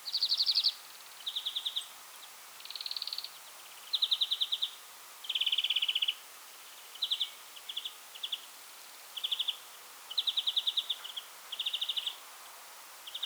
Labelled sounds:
European Greenfinch (Chloris chloris)
- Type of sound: song